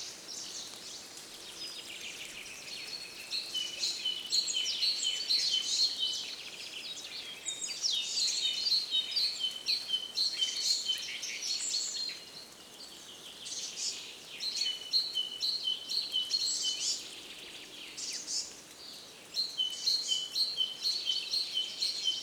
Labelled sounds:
Great Tit (Parus major)
- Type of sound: song